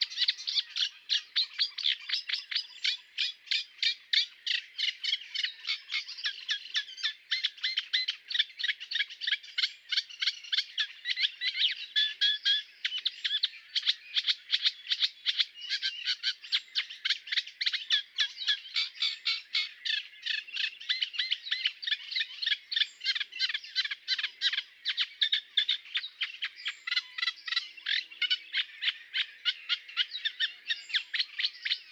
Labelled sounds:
Eurasian Reed Warbler (Acrocephalus scirpaceus)
- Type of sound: song